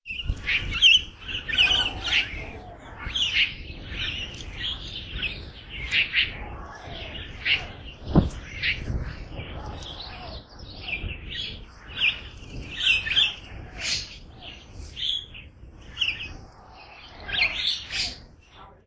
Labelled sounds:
Red-billed Starling (Spodiopsar sericeus)
- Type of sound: call
- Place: Mai Po, Yuen Long District, New Territories, Hong Kong SAR, China
- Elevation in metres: 0
- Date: 2013-12-28 17:00